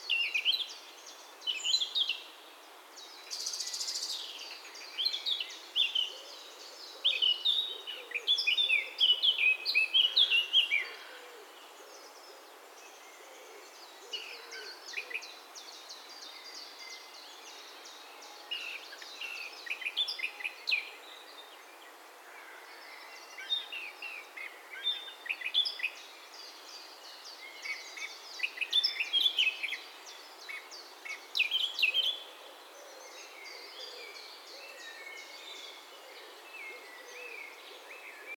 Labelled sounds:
Eurasian Blackcap (Sylvia atricapilla)
- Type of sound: song